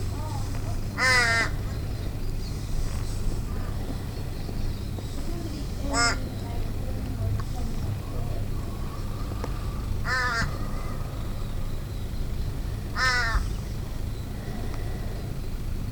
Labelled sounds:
Torresian Crow (Corvus orru)
- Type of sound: call